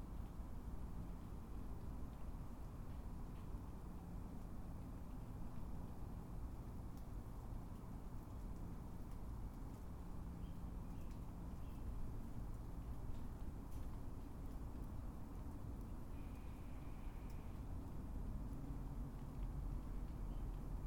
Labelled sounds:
Song Thrush (Turdus philomelos)
- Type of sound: dawn song